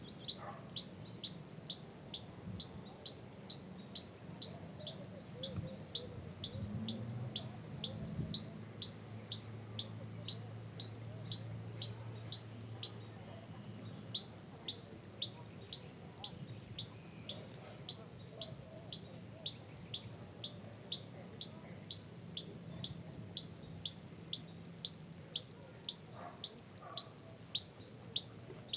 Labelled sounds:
Spotted Sandpiper (Actitis macularius)
- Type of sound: call
- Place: Praia da Brisa, Rio de Janeiro, Rio de Janeiro, Brazil
- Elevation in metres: 0
- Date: 2021-12-04 10:15